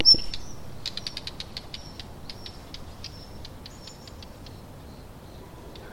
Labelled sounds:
Daurian Redstart (Phoenicurus auroreus)
- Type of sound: alarm call
- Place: Suncheon, Jeollanam-do, South Korea
- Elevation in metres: 0
- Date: 2019-10-21 05:30